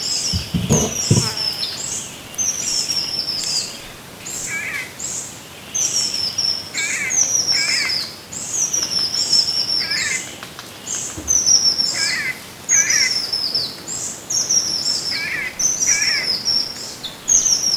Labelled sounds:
Chestnut-capped Flycatcher (Erythrocercus mccallii)
- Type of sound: call, subsong
- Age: adult
- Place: Djomo, Bayanga, Sangha-Mbare, Central African Republic
- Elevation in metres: 380
- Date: 2021-03-05 02:00